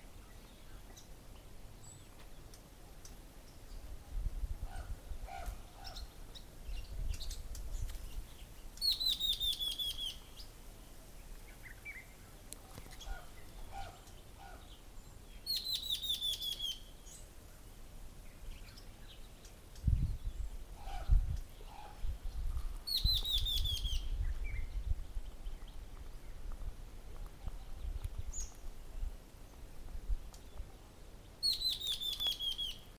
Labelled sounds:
Spectacled Weaver (Ploceus ocularis)
- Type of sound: song